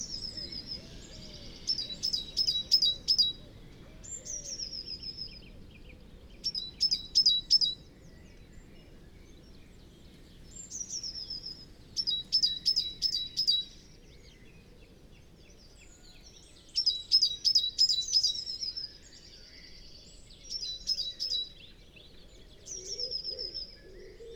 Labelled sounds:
Great Tit (Parus major)
- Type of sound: song
- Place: Ryedale District (near Helperthorpe), North Yorkshire, England, United Kingdom
- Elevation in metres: 80
- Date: 2015-05-11 05:02